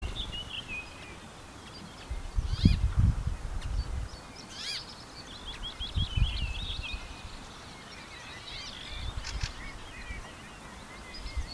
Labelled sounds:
Brambling (Fringilla montifringilla)
- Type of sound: call
- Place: Zapolyarnyy rayon, Nenetskiy, Russian Federation
- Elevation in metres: 0
- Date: 2017-06-23 03:30